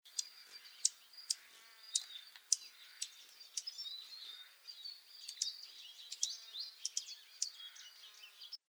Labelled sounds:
Anna's Hummingbird (Calypte anna)
- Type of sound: call
- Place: Portal, Arizona, United States
- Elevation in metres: 1400
- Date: 2011-06-30 07:20
- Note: a migrant or winterer at this location